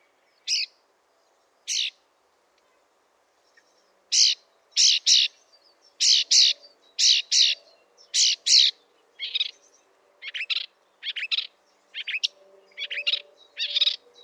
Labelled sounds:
Marsh Warbler (Acrocephalus palustris)
- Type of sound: song